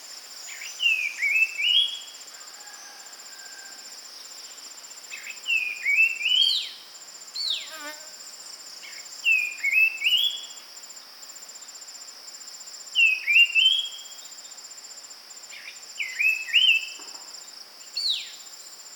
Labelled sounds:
White-chested Babbler (Pellorneum rostratum)
- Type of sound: song